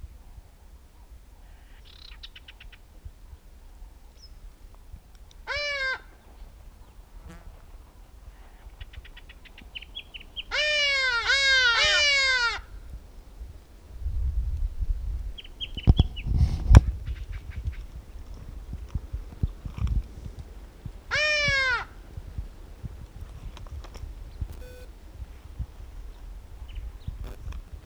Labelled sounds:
Hadada Ibis (Bostrychia hagedash)
- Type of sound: alarm call
- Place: Plaatjiesfontein, Reddersburg, Free State, South Africa
- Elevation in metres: 1500
- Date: 2023-09-09 08:00